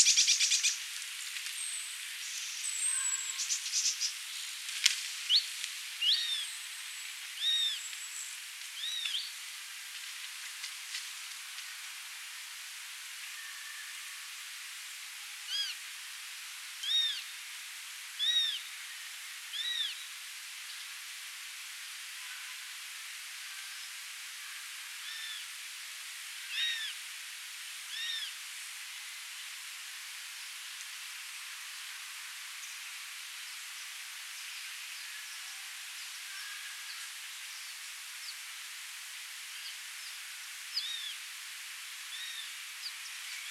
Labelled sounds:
Eurasian Sparrowhawk (Accipiter nisus)
- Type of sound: Call